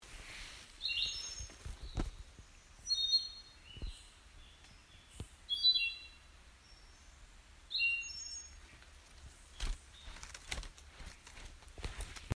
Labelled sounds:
Andean Solitaire (Myadestes ralloides)
- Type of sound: song
- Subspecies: plumbeiceps
- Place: Mindo, San Miguel de los Bancos, Pichincha, Ecuador
- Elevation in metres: 1500
- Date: 2019-11-09 09:30